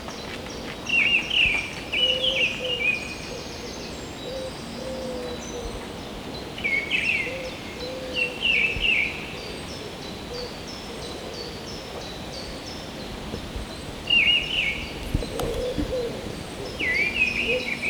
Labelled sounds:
Mistle Thrush (Turdus viscivorus)
- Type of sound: song
- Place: Arrondissement de Lille (near Villeneuve-d'Ascq), Nord, Hauts-de-France, France
- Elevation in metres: 20
- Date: 2022-05-11 09:47